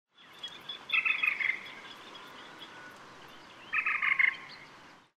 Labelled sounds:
Black-throated Barbet (Tricholaema melanocephala)
- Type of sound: call
- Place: Same - Kisiwani road, Kilimanjaro, Tanzania
- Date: 2019-11-06 17:30